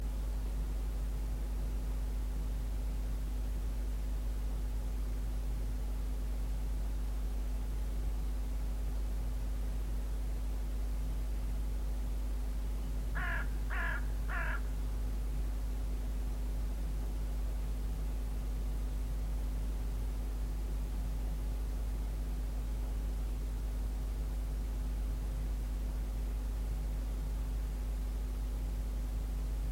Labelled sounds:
Carrion Crow (Corvus corone)
- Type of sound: call, nocturnal flight call
- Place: Driel, Overbetuwe, Gelderland, Netherlands
- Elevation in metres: 10
- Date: 2017-01-19 02:00